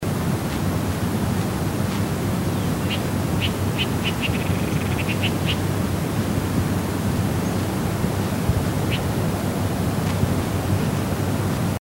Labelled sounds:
White-cheeked Cotinga (Zaratornis stresemanni)
- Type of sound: song
- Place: Lima: near Laguna Guengue Chico above Pueblo Quichas, Peru
- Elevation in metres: 4100
- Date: 1987-02-25
- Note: Tape ref. 2A 99-110